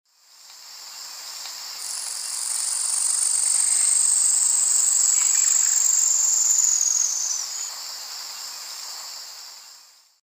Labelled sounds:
Black-throated Brilliant (Heliodoxa schreibersii)
- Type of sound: song
- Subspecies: schreibersii
- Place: Sucumbíos: 'La Selva Jungle Lodge', n bank Río Napo, Ecuador
- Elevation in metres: 220